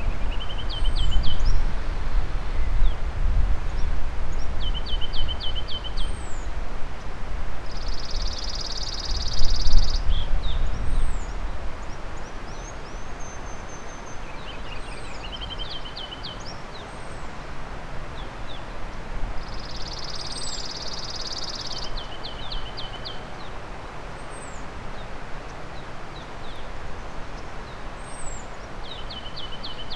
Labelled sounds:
Ruby-crowned Kinglet (Corthylio calendula)
- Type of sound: song